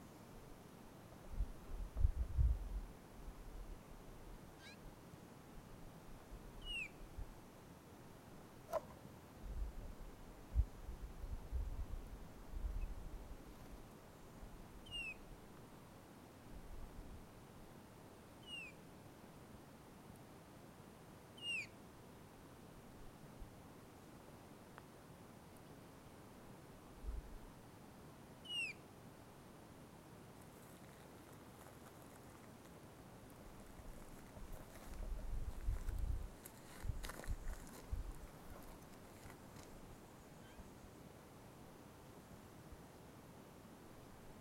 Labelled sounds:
Azores Bullfinch (Pyrrhula murina)
- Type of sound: call